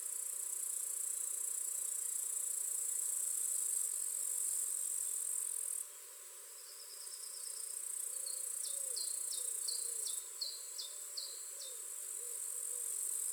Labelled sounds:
Common Chiffchaff (Phylloscopus collybita)